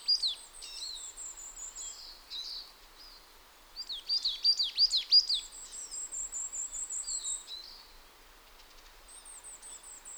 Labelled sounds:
Coal Tit (Periparus ater)